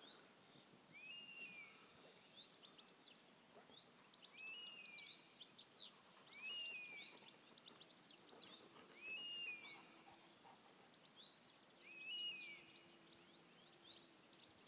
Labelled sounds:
European Honey Buzzard (Pernis apivorus)